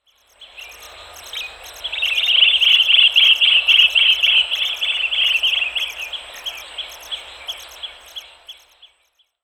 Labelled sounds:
Chestnut-headed Bee-eater (Merops leschenaulti)
- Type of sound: call
- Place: Chitwan (near Ratnanagar), Narayani, Central Region, Nepal
- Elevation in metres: 190
- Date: 2012-03-29 08:30